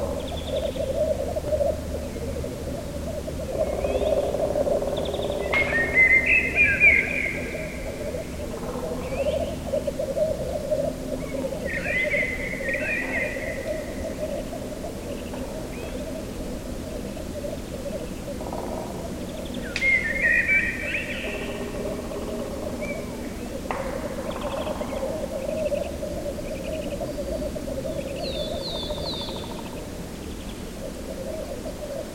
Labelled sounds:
Eurasian Three-toed Woodpecker (Picoides tridactylus)
- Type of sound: drumming